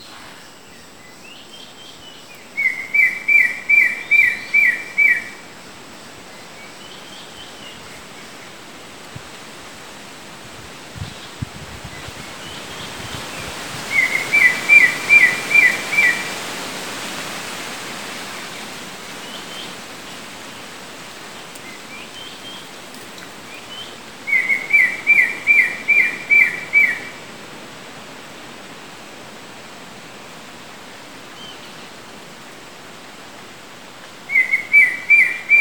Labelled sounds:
White-shouldered Antbird (Percnostola melanoceps)
- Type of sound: song
- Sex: male
- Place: La Macarena, Meta, Colombia
- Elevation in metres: 240
- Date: 2019-12-31 08:30